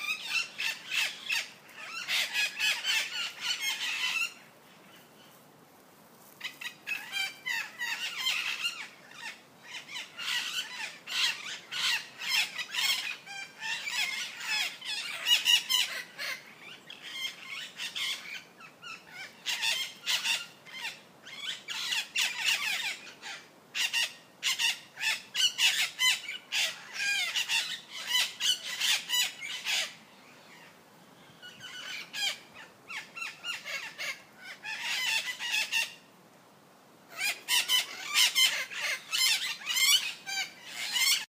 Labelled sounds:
Cuban Amazon (Amazona leucocephala)